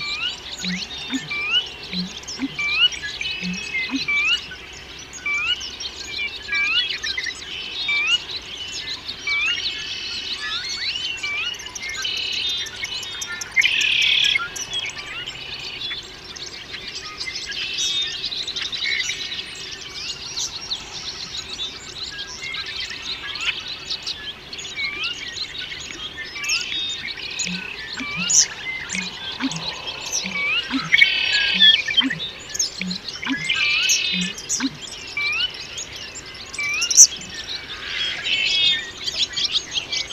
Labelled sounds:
American Bittern (Botaurus lentiginosus)
- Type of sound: song